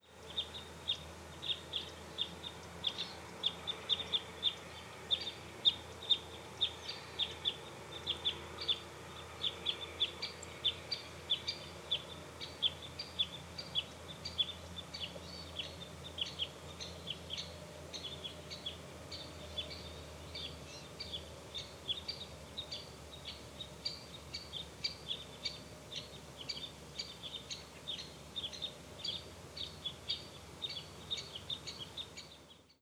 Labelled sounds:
Parrot Crossbill (Loxia pytyopsittacus)
- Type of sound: flight call
- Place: Kåddis, Umeå, Västerbottens län, Sweden
- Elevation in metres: 60
- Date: 2022-08-23 07:00